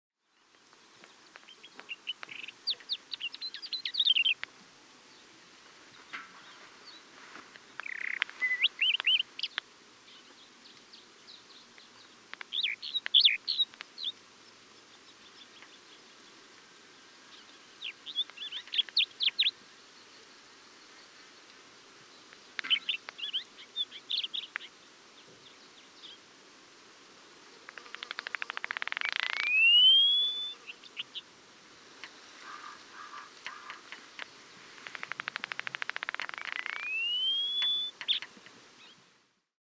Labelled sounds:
Cape Clapper Lark (Mirafra apiata)
- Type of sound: song
- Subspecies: apiata
- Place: Den Berg, Clanwilliam, Western Cape, South Africa
- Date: 2017-09-23 09:30
- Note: More extensive song in flight